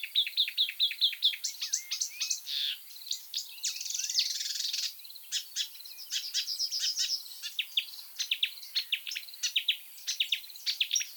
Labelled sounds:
Marsh Warbler (Acrocephalus palustris)
- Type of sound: song
- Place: Egelsee S near Hofstetten, Landsberg, Oberbayern, Bayern, Germany
- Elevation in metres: 650
- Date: 2016-06-05 06:43